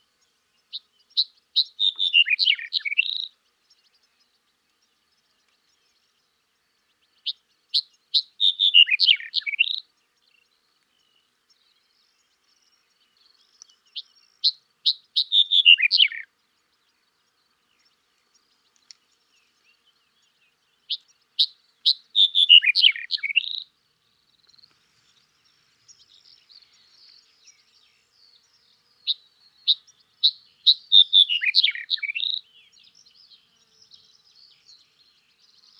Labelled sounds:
Black-headed Bunting (Emberiza melanocephala)
- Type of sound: song
- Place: Arrondissement de Forcalquier (near Brunet), Alpes-de-Haute-Provence, Provence-Alpes-Côte d'Azur, France
- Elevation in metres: 650
- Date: 2023-06-04 09:00